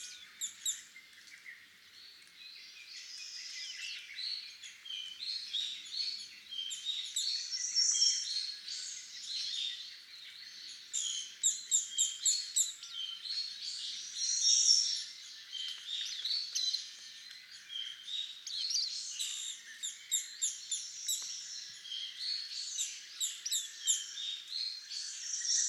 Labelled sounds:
Japanese Pygmy Woodpecker (Yungipicus kizuki)
- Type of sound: call